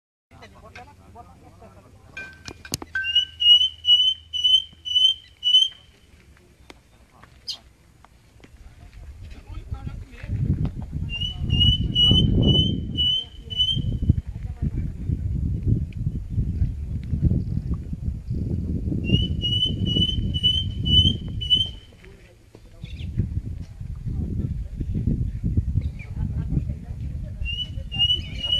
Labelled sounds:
Striped Cuckoo (Tapera naevia)
- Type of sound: song
- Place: pequena caatinga da Santa Cruz preservada. Pão de Açucar -Alagoas-Brasil, Brazil
- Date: 2011-11-21 01:27
- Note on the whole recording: Esse canto é conhecido como a alvorada ou subcanto e cantava no fundo da casa de um amigo meu,em um pé de Baraúna